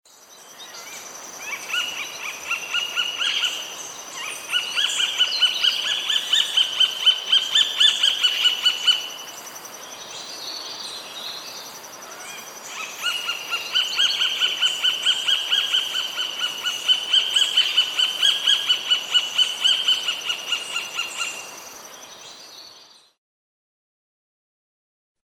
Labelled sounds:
Roadside Hawk (Rupornis magnirostris)
- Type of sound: song
- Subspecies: magnirostris
- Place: Pichincha: Mindo area, Ecuador
- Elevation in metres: 1500